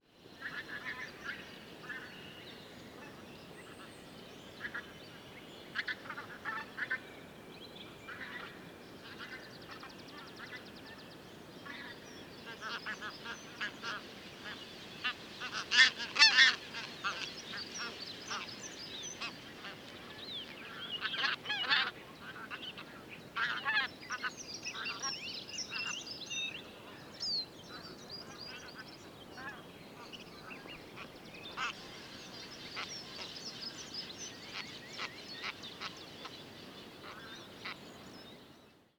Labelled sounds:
Tundra Bean Goose (Anser serrirostris)
- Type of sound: flight call
- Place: Kärde, Jõgeva Parish, Jõgeva County, Estonia
- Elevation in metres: 90
- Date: 2023-04-25 11:00